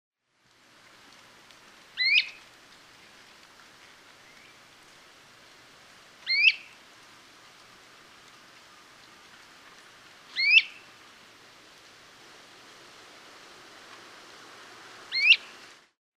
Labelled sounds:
Great Crested Flycatcher (Myiarchus crinitus)
- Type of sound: call
- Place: Ecoparque Los Besotes, Valledupar, Cesar, Colombia
- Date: 2021-11-13 10:00